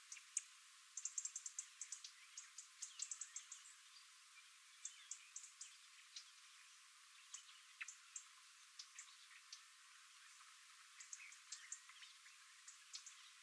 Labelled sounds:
European Robin (Erithacus rubecula)
- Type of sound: call